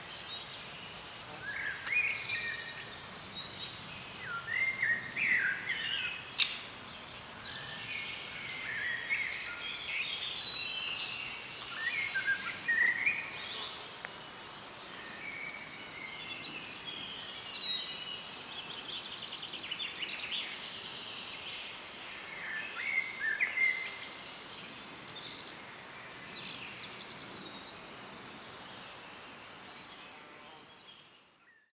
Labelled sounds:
Collared Flycatcher (Ficedula albicollis)
- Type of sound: song